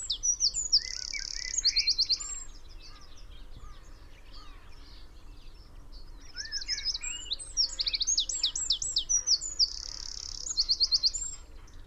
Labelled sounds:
Eurasian Wren (Troglodytes troglodytes)
- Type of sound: song